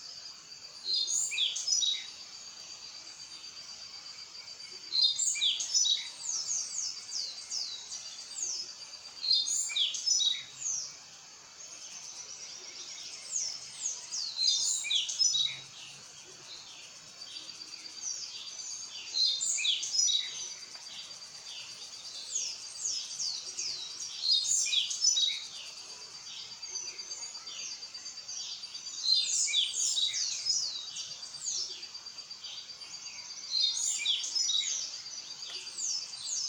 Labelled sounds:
Orange-billed Nightingale-Thrush (Catharus aurantiirostris)
- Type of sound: song